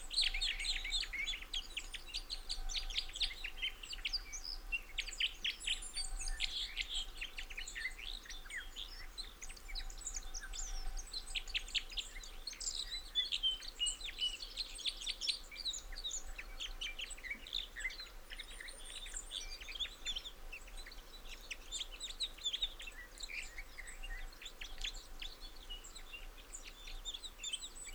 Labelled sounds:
Red Crossbill (Loxia curvirostra)